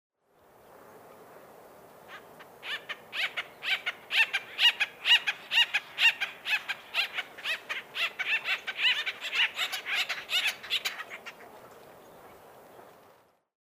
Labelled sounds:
Acorn Woodpecker (Melanerpes formicivorus)
- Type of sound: call
- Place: Madera Canyon, Santa Cruz Co., Arizona, United States
- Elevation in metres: 1500
- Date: 2013-04-29 13:16